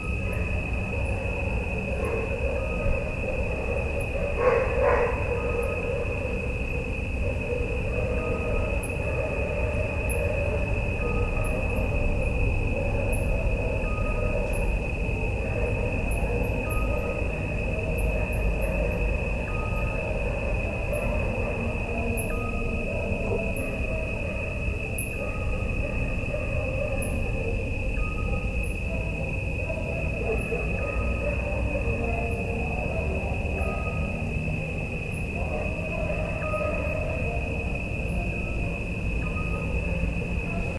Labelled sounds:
Eurasian Scops Owl (Otus scops)
- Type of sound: song